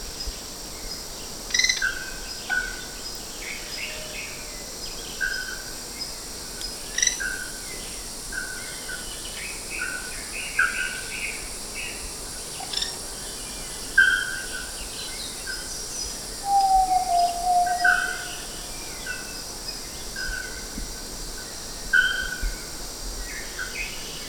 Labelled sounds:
Yellow-legged Tinamou (Crypturellus noctivagus)
- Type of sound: song